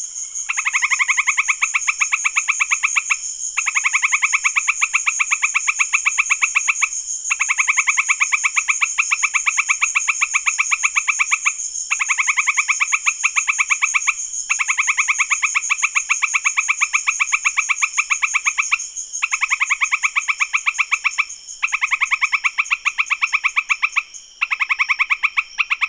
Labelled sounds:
White-crowned Tapaculo (Scytalopus atratus)
- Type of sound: song